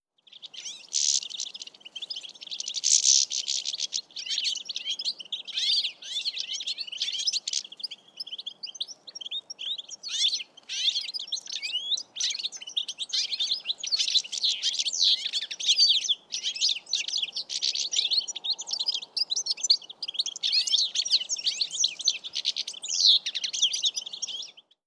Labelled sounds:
European Goldfinch (Carduelis carduelis)
- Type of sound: call, song
- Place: Umeå stad, Västerbottens län, Sweden
- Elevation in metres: 10
- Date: 2021-01-11 08:30